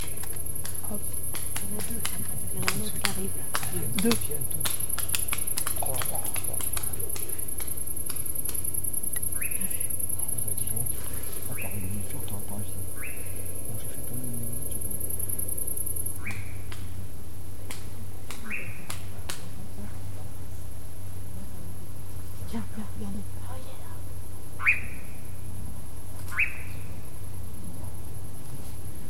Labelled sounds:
European Nightjar (Caprimulgus europaeus)
- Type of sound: alarm call
- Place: Mousseaux-sur-Seine, Yvelines, Île-de-France, France
- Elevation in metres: 40
- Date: 2014-07-26 21:30